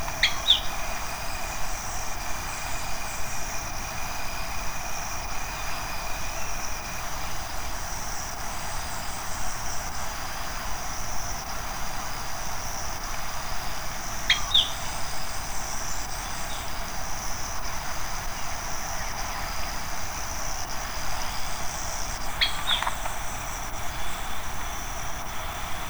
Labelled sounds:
Striolated Manakin (Machaeropterus striolatus)
- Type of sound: call